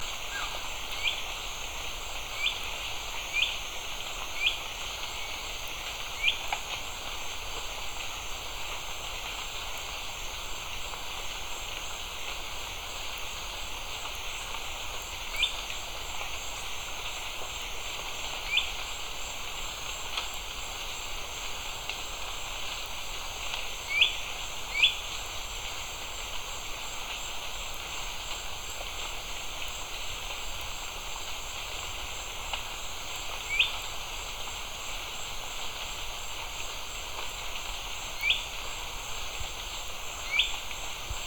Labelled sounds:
Slender-footed Tyrannulet (Zimmerius gracilipes)